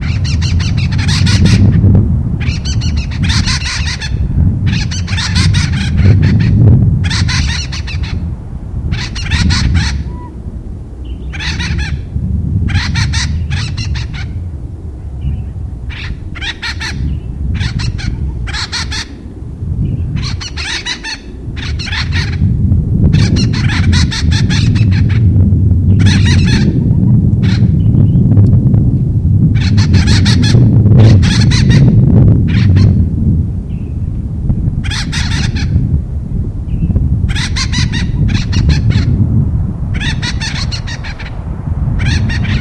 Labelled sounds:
Acorn Woodpecker (Melanerpes formicivorus)
- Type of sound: call
- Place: Sunset Peak lower saddle, Los Angeles County, California, United States
- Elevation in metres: 1600
- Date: 2017-01-16 12:26